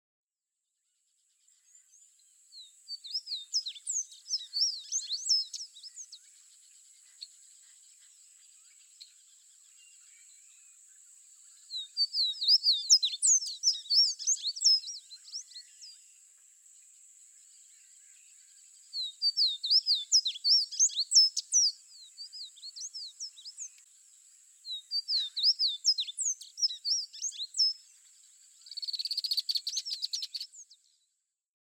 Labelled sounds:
Ruddy-breasted Seedeater (Sporophila minuta)
- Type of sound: song
- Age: adult
- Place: El Fortín, Pijijiapan, Chiapas, Mexico
- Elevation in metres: 10
- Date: 2013-08-02 16:19